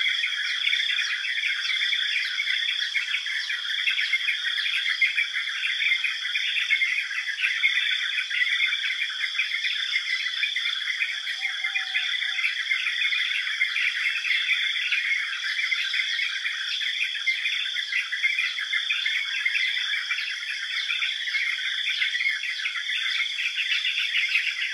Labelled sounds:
Yellow-vented Bulbul (Pycnonotus goiavier)